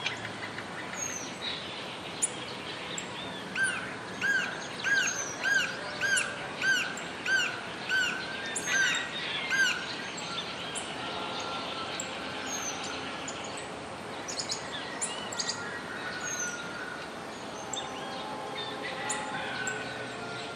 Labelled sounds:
Green-barred Woodpecker (Colaptes melanochloros)
- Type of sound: song
- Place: Juiz de Fora, Minas Gerais, Brazil
- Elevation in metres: 800
- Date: 2012-07-20 08:30